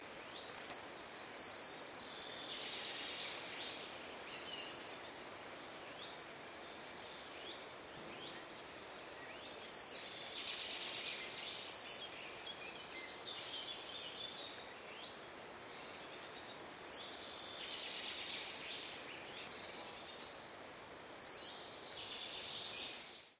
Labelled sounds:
Short-toed Treecreeper (Certhia brachydactyla)
- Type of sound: song
- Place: Quinçay, Vienne, Poitou-Charentes, France
- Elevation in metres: 140
- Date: 2013-06-03 10:30